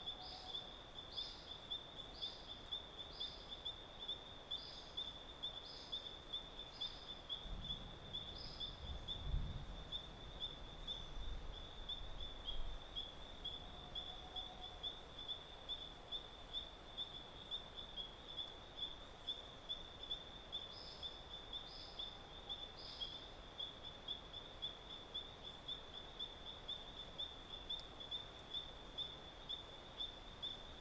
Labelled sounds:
Moustached Antpitta (Grallaria alleni)
- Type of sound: song